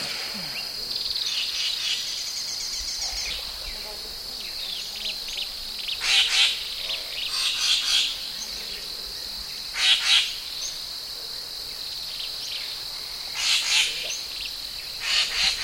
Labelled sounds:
Racket-tailed Treepie (Crypsirina temia)
- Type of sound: call